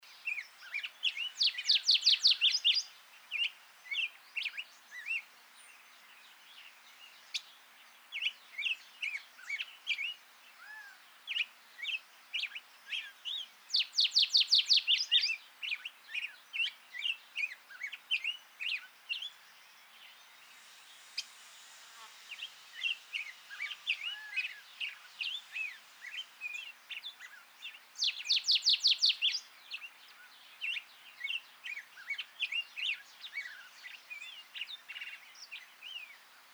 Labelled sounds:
Canyon Towhee (Melozone fusca)
- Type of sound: song
- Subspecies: mesoleuca
- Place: Portal, Arizona, United States
- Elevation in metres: 1400
- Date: 2010-05-07 10:05
- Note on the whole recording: 3rd cut of this individual, using diff song type now